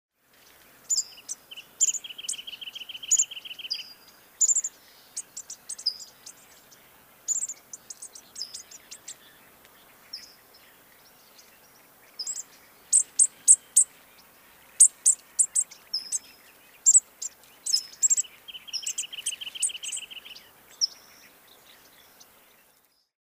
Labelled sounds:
American Bushtit (Psaltriparus minimus)
- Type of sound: call
- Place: Blue Sky Ecological Reserve (near Poway), San Diego County, California, United States
- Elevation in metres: 220
- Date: 2018-01-25 07:53